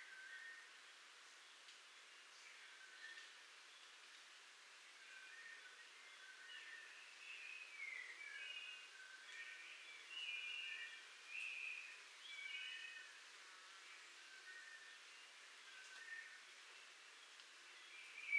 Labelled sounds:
Long-tailed Manakin (Chiroxiphia linearis)
- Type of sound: call